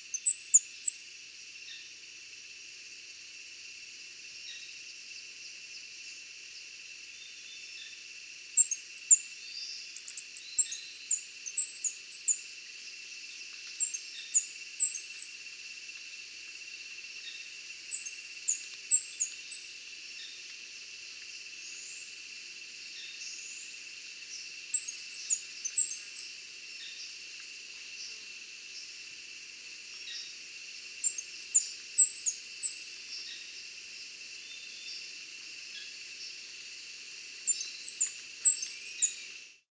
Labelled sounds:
Orange-billed Sparrow (Arremon aurantiirostris)
- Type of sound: song